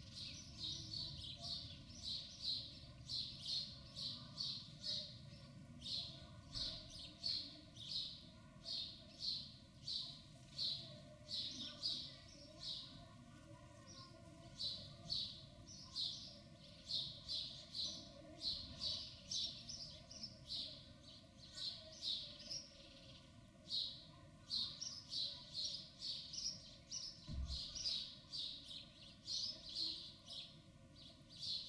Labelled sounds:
House Sparrow (Passer domesticus)